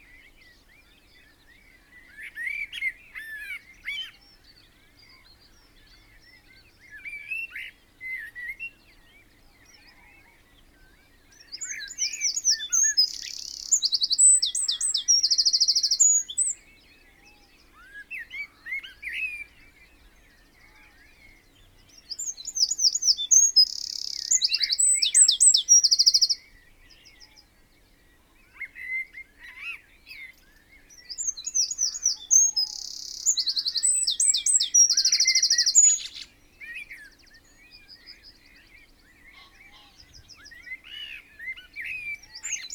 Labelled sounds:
Common Blackbird (Turdus merula)